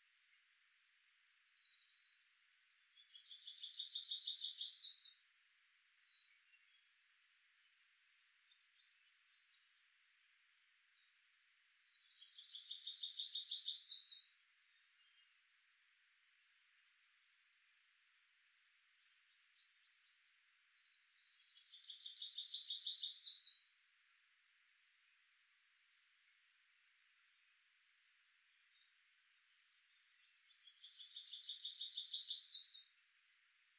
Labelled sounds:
MacGillivray's Warbler (Geothlypis tolmiei)
- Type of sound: song